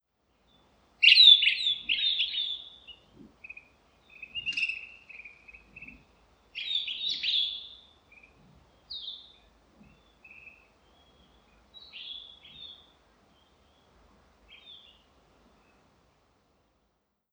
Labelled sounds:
Pine Grosbeak (Pinicola enucleator)
- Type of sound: call
- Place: Bådahällan, Umeå Municipality, Västerbotten County, Sweden
- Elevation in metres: 0
- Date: 2023-01-26 07:30